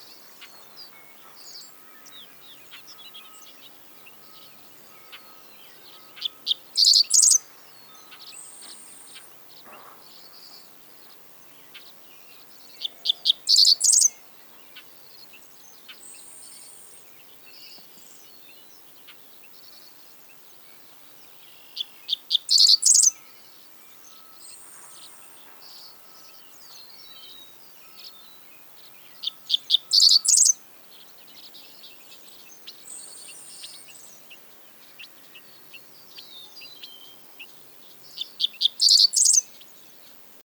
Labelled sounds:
Dickcissel (Spiza americana)
- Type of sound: song